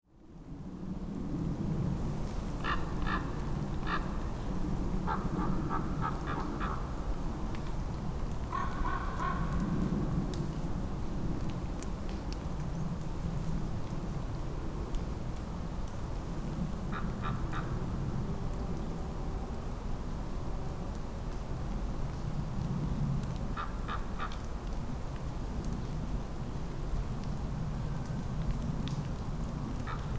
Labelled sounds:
Northern Raven (Corvus corax)
- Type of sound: call, flight call
- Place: Naturpark Stromberg-Heuchelberg, Baden-Württemberg, Germany
- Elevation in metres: 400
- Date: 2016-01-11
- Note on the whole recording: Two Ravens, one bird perched on tall deciduous tree, the other flaps away. Late afternoon, mixed forest